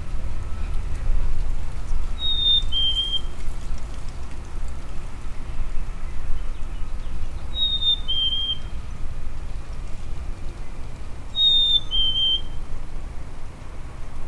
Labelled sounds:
Black-capped Chickadee (Poecile atricapillus)
- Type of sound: song